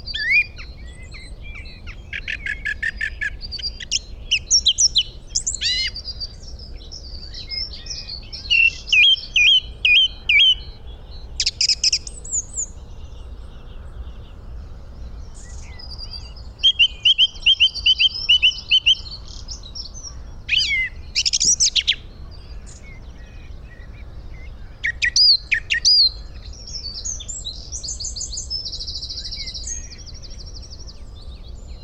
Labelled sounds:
Song Thrush (Turdus philomelos)
- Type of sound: song